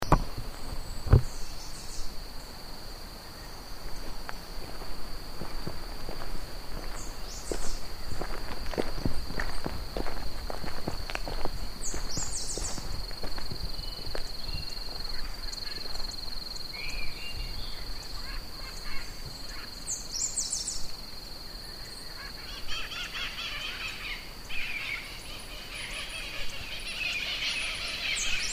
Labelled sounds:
Fulvous-headed Brushfinch (Atlapetes fulviceps)
- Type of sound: song
- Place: A 2 km al W de El Monolito, límite del PN Calilegua, Jujuy, Argentina
- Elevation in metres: 1800
- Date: 2013-01-29 11:30